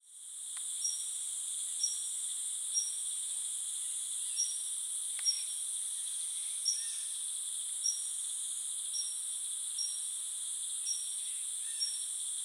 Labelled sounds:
Pale-legged Leaf Warbler (Phylloscopus tenellipes)
- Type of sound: call
- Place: Kala Pathar, Andaman and Nicobar Islands, India
- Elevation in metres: 80
- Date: 2022-12-17 06:00